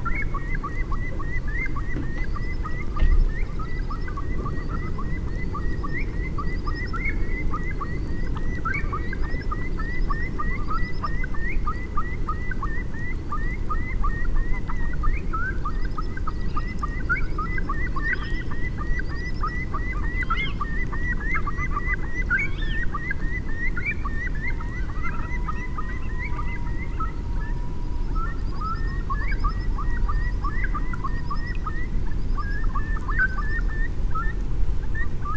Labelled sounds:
Eurasian Curlew (Numenius arquata)